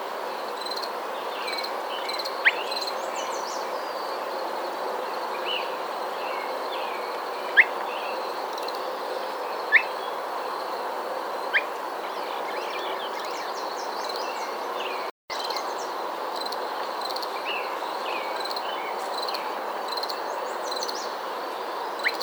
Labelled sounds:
Swainson's Thrush (Catharus ustulatus)